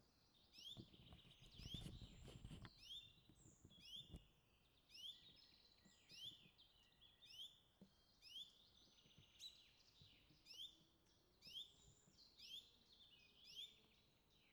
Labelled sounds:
Common Chaffinch (Fringilla coelebs)
- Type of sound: alarm call, call
- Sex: male
- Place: Gmina Rydzyna, leszczyński, Wielkopolskie, Poland
- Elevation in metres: 110
- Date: 2020-07-09 20:05
- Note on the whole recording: Mixed forest. Male with a food. Recorder Zoom H1N